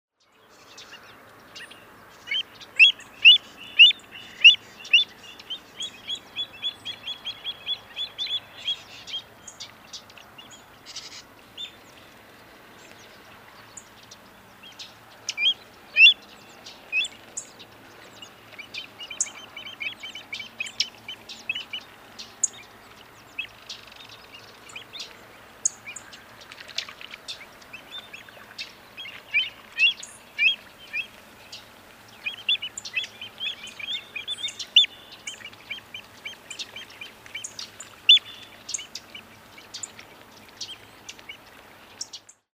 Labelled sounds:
American Avocet (Recurvirostra americana)
- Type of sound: flight call
- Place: Estero Llano Grande SP, Weslaco, Hidalgo County, Texas, United States
- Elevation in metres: 20
- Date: 2017-12-17 10:08